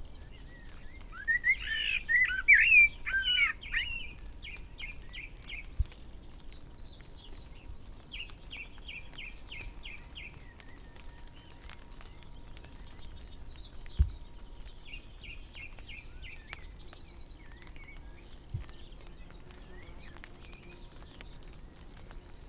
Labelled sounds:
Common Blackbird (Turdus merula)
- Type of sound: song